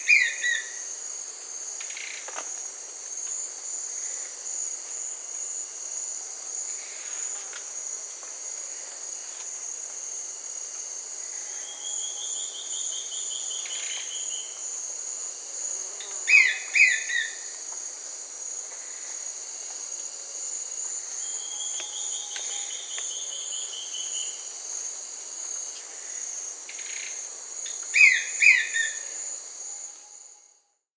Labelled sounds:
Brownish Twistwing (Cnipodectes subbrunneus)
- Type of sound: song